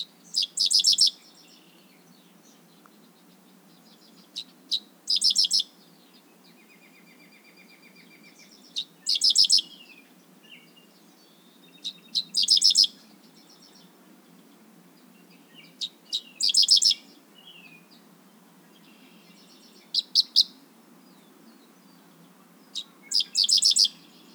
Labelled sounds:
Dickcissel (Spiza americana)
- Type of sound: song